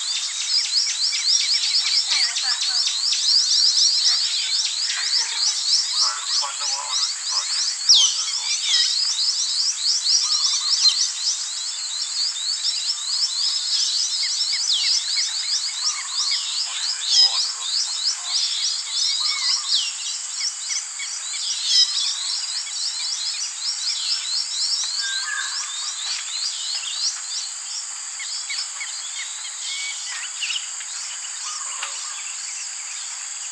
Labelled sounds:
Javan Munia (Lonchura leucogastroides)
- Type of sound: begging